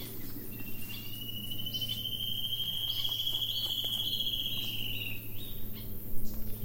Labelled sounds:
Spot-backed Antshrike (Hypoedaleus guttatus)
- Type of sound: song
- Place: Microregion of Caraguatatuba, São Paulo, Brazil
- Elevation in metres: 50
- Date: 2017-02-11 11:30